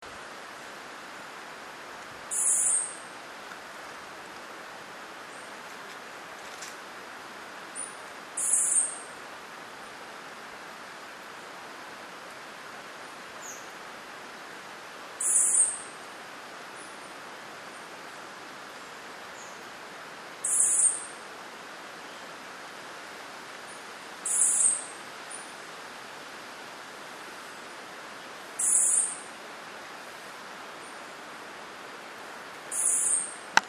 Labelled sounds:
Uniform Finch (Haplospiza unicolor)
- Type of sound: metros song
- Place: PN Aparados da Serra, Brazil
- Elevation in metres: 200
- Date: 2017-05-15 07:30